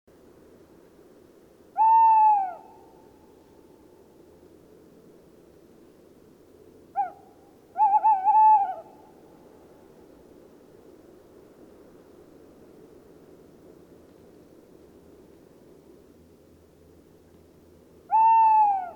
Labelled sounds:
Tawny Owl (Strix aluco)
- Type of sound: Song
- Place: Björsjön, Hjo Västergötland, Sweden
- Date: 2012-02-29 19:06